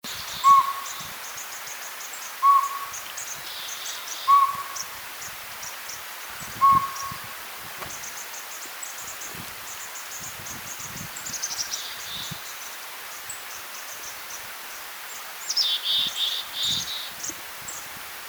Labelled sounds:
Northern Pygmy Owl (Glaucidium californicum)
- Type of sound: call
- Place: Markleeville, Alpine County, California, United States
- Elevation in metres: 1900
- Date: 2018-06-18 09:30
- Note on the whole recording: About 100ft away in top of a limber pine